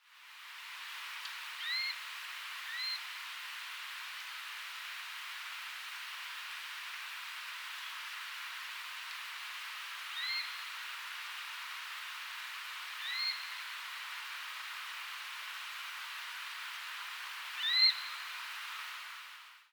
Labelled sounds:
Little Grebe (Tachybaptus ruficollis)
- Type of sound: nocturnal flight call
- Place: Nävekvarn, Nyköping Municipality, Södermanlands län, Sweden
- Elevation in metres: 40
- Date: 2023-04-22 23:04